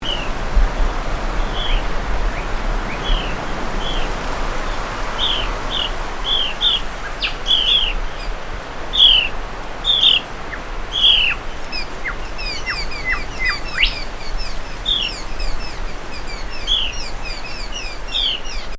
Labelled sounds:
Louisiade White-eye (Zosterops griseotinctus)
- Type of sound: call
- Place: Nare Island, Near Anagusa Island, Engineer Group, Milne Bay Province, Papua New Guinea
- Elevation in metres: 5
- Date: 2009-10-14 10:10